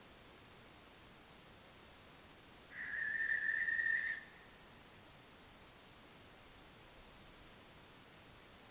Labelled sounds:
Western Barn Owl (Tyto alba)
- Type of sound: nocturnal flight call
- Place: Cheshire St, Audlem, Cheshire, England, United Kingdom
- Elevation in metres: 70
- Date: 2020-11-07 03:10
- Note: Third consecutive night. Prev. uncommon at this site (2 other records in 7 month period)